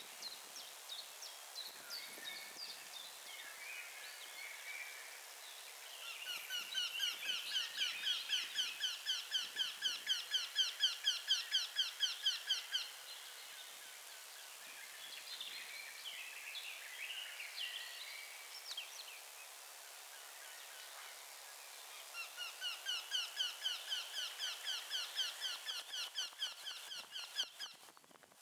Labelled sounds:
Eurasian Wryneck (Jynx torquilla)
- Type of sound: song